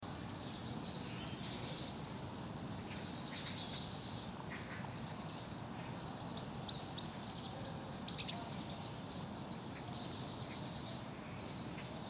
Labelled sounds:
Vinous-throated Parrotbill (Sinosuthora webbiana)
- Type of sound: call, song
- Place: Olympic Forest Park, Beijing, China
- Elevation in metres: 40
- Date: 2022-10-24 08:30
- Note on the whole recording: a flock of birds flying though